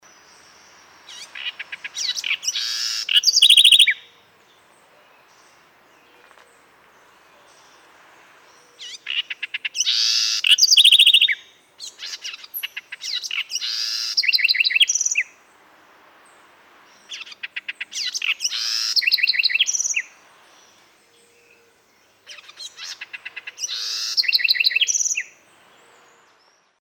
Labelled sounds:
House Wren (Troglodytes aedon)
- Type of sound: song
- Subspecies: musculus
- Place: Ubatuba, SP. Praia Vermelha do Sul, Brazil
- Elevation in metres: 5
- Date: 2007-08-26 05:55
- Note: Garden in a well wooded condominium beside the sea. Single bird